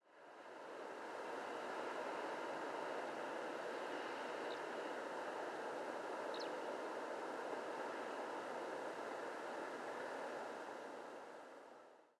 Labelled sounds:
Eurasian Skylark (Alauda arvensis)
- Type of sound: nocturnal flight call
- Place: Landsort, Nynäshamn Municipality, Stockholms län, Sweden
- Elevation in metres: 10
- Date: 2022-10-03 04:30